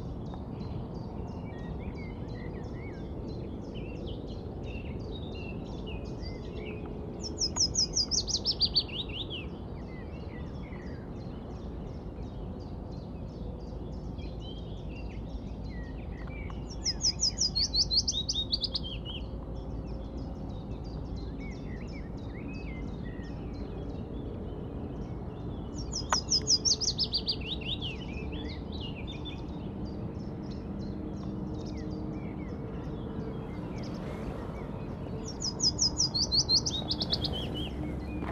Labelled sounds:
Willow Warbler (Phylloscopus trochilus)
- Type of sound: song